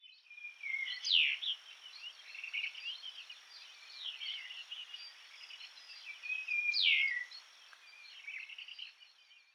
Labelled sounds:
White-browed Laughingthrush (Pterorhinus sannio)
- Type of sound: call
- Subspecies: comis
- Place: Muang Nan Highlands (Buffalo farm area), Luang Prabang, Laos
- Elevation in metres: 1700
- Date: 2022-05-01 10:30
- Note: Two sharp calls